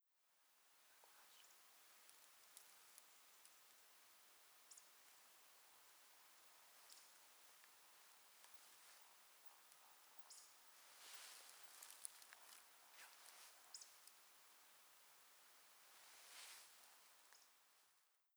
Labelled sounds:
Eurasian Woodcock (Scolopax rusticola)
- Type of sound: song
- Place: Hellendoorn, Hellendoorn, Overijssel, Netherlands
- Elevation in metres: 40
- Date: 2022-07-13 22:25